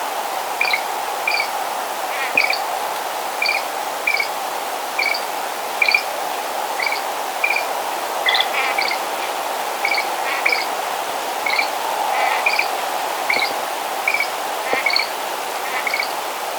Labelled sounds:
Great Grey Shrike (Lanius excubitor)
- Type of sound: song
- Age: adult
- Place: Borskiy Rayon, Nizhegorodskaya oblast', Russian Federation
- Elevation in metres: 60
- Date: 2020-04-11 15:40
- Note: in the swamp